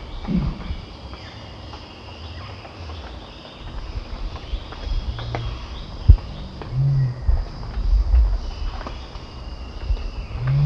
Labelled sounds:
Razor-billed Curassow (Mitu tuberosum)
- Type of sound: song